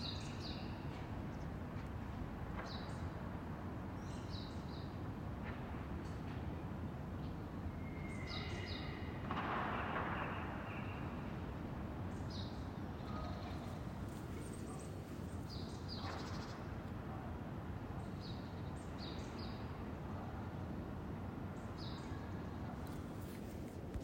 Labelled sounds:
Japanese Tit (Parus minor)